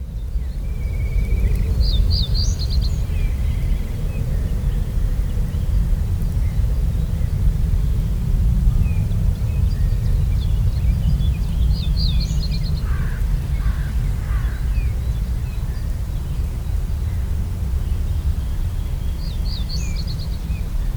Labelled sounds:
Common Reed Bunting (Emberiza schoeniclus)
- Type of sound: call, song
- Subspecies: schoeniclus
- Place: Marais de l'Etournel, Pougny, Ain, France
- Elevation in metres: 340
- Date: 2013-03-30 11:30